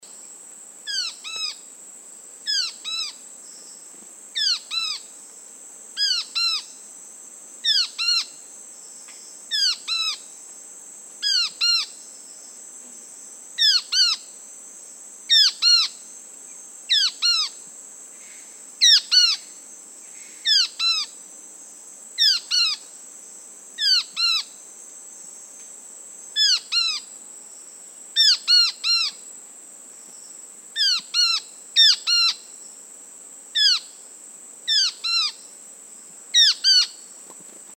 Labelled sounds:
White-flanked Antwren (Myrmotherula axillaris)
- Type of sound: call
- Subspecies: melaena
- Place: Tierra Blanca, Loreto, Peru
- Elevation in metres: 150
- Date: 2008-05-14 11:08
- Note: A very agitated male